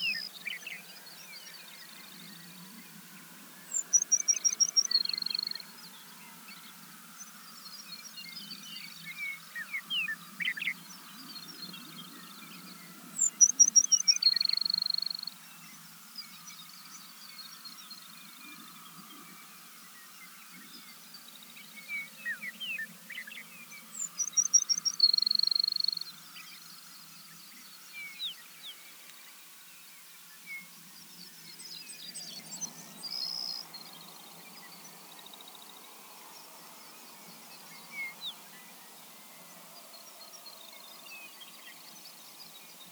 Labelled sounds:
Baird's Sparrow (Centronyx bairdii)
- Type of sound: song